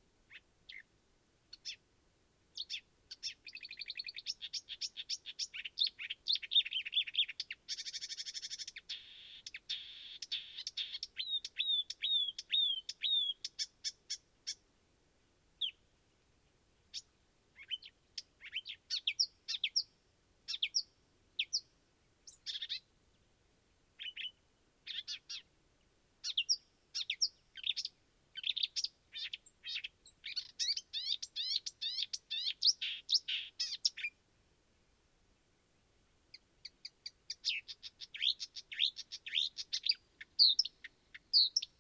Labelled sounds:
Marsh Warbler (Acrocephalus palustris)
- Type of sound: song